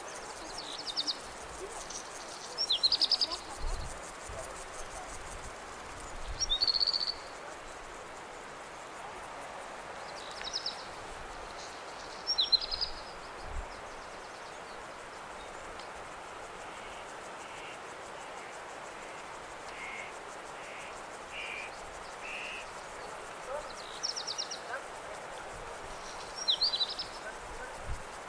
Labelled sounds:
Black Redstart (Phoenicurus ochruros)
- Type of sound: song
- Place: Ceillac, Hautes-Alpes, Provence-Alpes-Côte d'Azur, France
- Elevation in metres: 2300
- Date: 2020-08-05 11:00